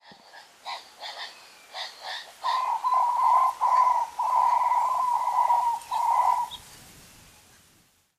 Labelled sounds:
Violet Turaco (Tauraco violaceus)
- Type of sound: call
- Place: Kombo Central, West Coast Region, Gambia
- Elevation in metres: 10
- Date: 2017-02-13 11:29
- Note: Two birds "playing" and ca;l;ling before flying off